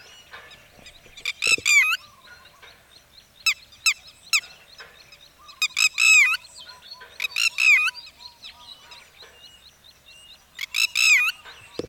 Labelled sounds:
Red-wattled Lapwing (Vanellus indicus)